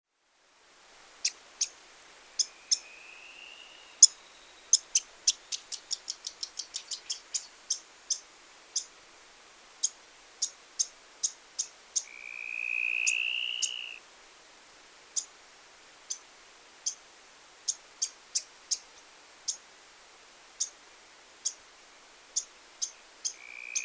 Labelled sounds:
Rusty-crowned Tit-Spinetail (Leptasthenura pileata)
- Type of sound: call
- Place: Huascaran NP, E side Abra Portachuelo, Ancash dept., Peru
- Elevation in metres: 4200
- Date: 2016-12-04